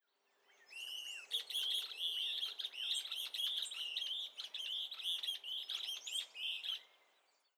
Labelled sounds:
Yellow-bellied Elaenia (Elaenia flavogaster)
- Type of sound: song
- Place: Santa Ana, Provincia de San José (United World College Costa Rica), Costa Rica
- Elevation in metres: 900
- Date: 2016-05-02 06:00